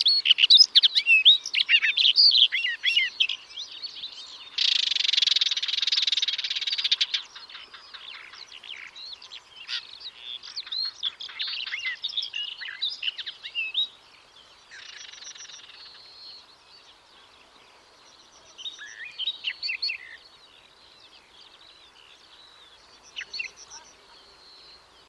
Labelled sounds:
Barred Warbler (Curruca nisoria)